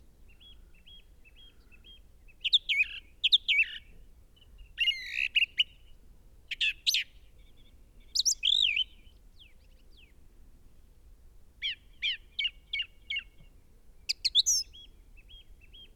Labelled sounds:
Song Thrush (Turdus philomelos)
- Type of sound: song
- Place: Ryedale District (near Weaverthorpe), North Yorkshire, England, United Kingdom
- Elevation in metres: 90
- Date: 2016-03-11 06:41